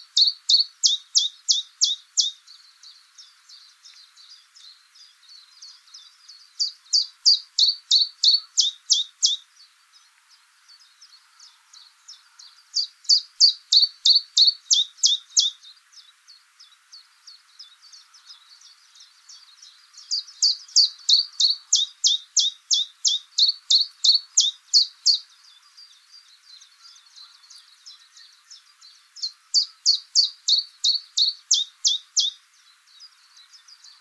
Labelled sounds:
Common Chiffchaff (Phylloscopus collybita)
- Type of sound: song